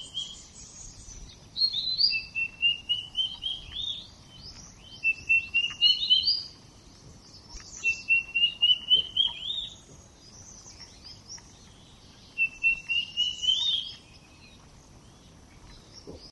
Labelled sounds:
Fork-tailed Drongo-Cuckoo (Surniculus dicruroides)
- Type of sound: call